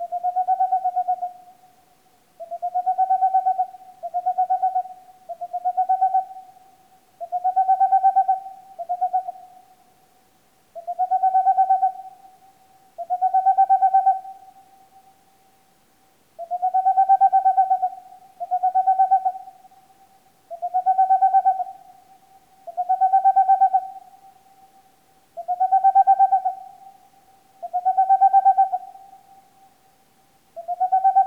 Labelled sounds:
Boreal Owl (Aegolius funereus)
- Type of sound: song